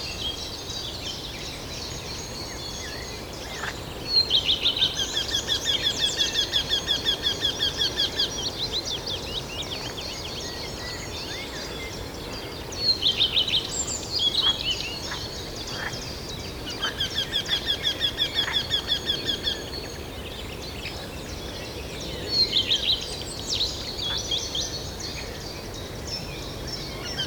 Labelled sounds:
Eurasian Wryneck (Jynx torquilla)
- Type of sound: song